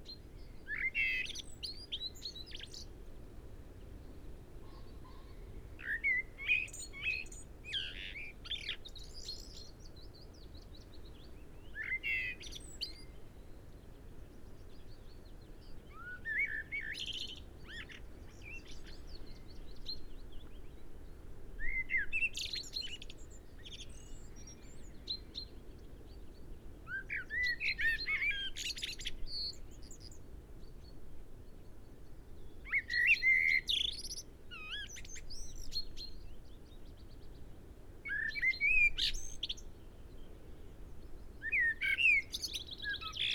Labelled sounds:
Common Blackbird (Turdus merula)
- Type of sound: song